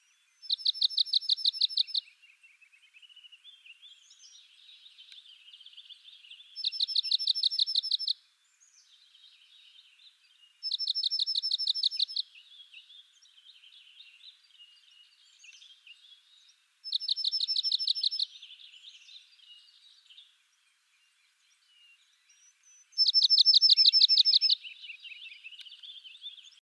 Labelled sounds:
Dark-eyed Junco (Junco hyemalis)
- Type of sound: song